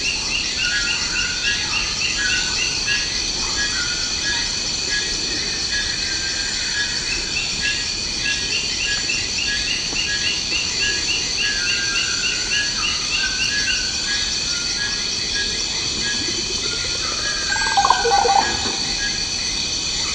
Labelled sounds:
Green Oropendola (Psarocolius viridis)
- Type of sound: song